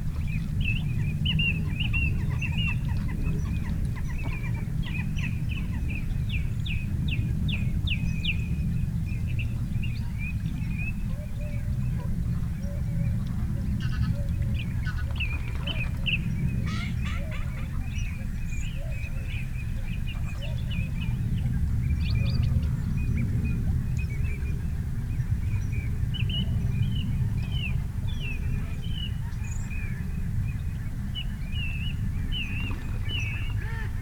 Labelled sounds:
Song Thrush (Turdus philomelos)
- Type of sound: song